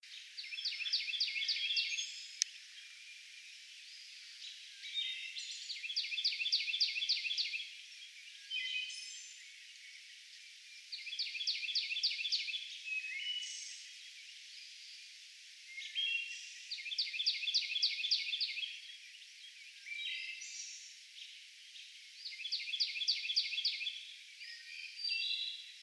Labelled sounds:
Wood Thrush (Hylocichla mustelina)
- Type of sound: song
- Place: Clemson, Pickens County, South Carolina, United States
- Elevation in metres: 220
- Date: 2016-04-09 07:00
- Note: High pass filter used to remove traffic and airplane noise. Some songs cropped out due to excess background noise and length